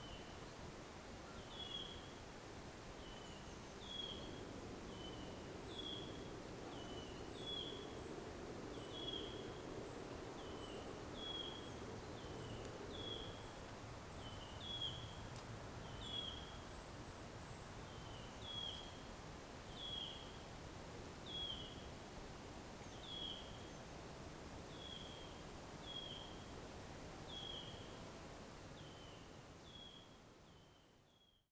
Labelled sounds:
Wood Warbler (Phylloscopus sibilatrix)
- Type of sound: alarm call